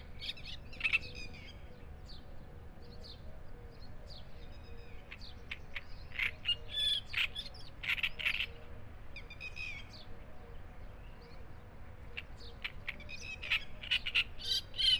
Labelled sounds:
Great Reed Warbler (Acrocephalus arundinaceus)
- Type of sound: song